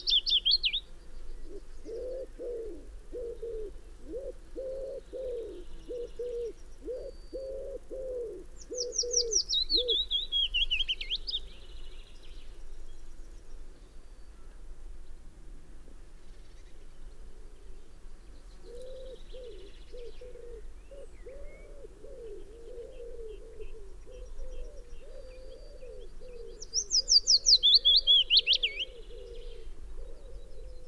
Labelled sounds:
Willow Warbler (Phylloscopus trochilus)
- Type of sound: song